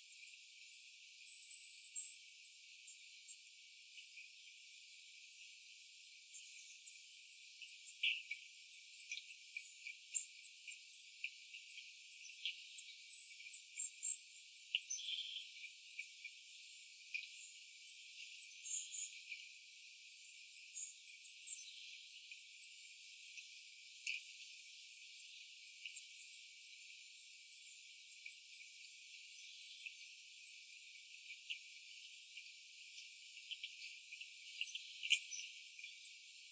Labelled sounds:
Goldcrest (Regulus regulus)
- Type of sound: call